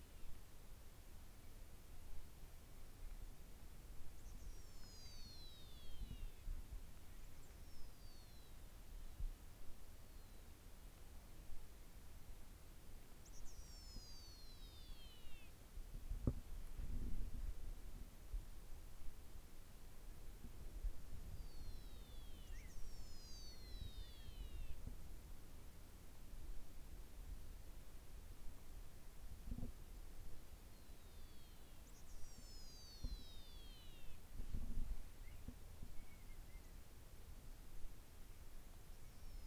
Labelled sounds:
Yellowish Pipit (Anthus lutescens)
- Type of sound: song